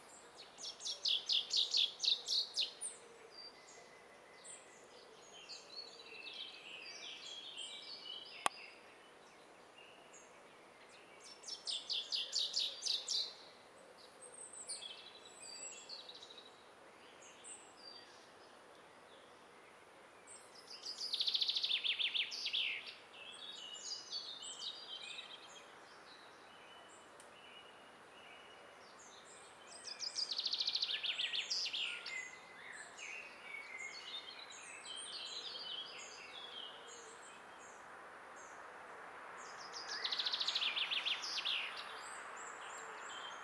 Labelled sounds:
Common Chaffinch (Fringilla coelebs)
- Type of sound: aberrant, song, aberrant song
- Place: Gmina Krosno Odrzańskie (near Kamień), krośnieński, lubuskie, Poland
- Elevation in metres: 80
- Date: 2019-06-09 07:30